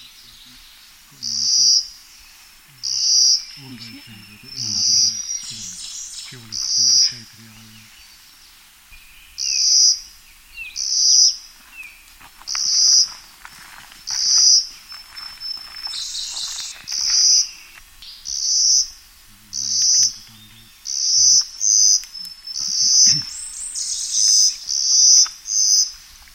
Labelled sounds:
Baikal Bush Warbler (Locustella davidi)
- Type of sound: song